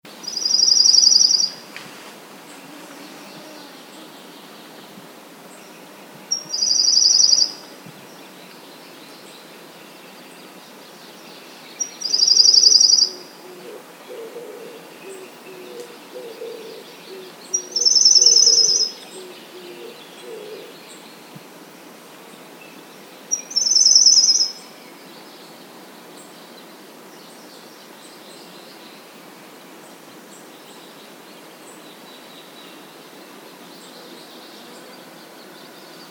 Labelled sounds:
Pale-legged Leaf Warbler (Phylloscopus tenellipes)
- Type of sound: song
- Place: Maoershan (nr Forest Research Station), Heilongjiang Province, China
- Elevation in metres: 360
- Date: 2012-07-13 05:15
- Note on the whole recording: This is almost certainly the same bird as on XC114549. It was singing from tall mainly willow or willow-like trees within an overgrown man-made pond. The entire area was very swampy, with shallow flooded areas, grasses and herbs below the trees, as well as scattered bushes